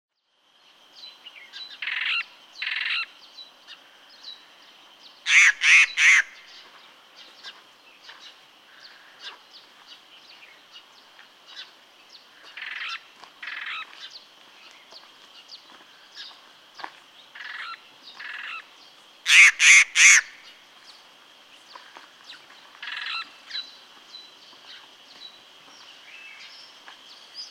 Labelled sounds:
Grey Treepie (Dendrocitta formosae)
- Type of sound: call
- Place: Pangot, Uttarakhand, India
- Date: 2019-04-11 16:30